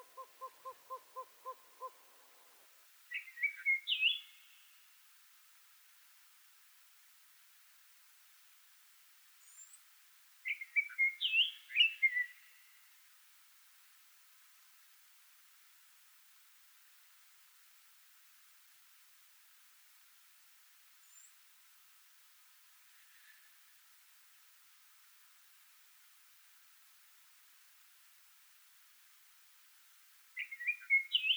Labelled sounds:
Scott's Oriole (Icterus parisorum)
- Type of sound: song